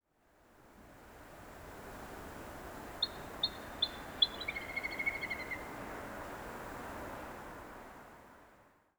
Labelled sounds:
Little Grebe (Tachybaptus ruficollis)
- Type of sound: call, flight call, nocturnal flight call
- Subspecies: poggei
- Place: Tianlin Community, Shanghai, China
- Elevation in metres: 10
- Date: 2023-05-09 22:25